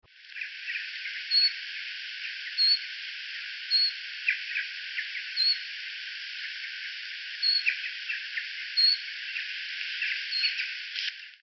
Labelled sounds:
Common Chiffchaff (Phylloscopus collybita)
- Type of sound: call
- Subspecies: tristis
- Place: Saint-Martin-de-Crau, Bouches-du-Rhone, Provence-Alpes-Côte d'Azur, France
- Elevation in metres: 10
- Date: 2014-03-21 09:30
- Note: The same bird was seen and heard in the same place on February 27 and March 07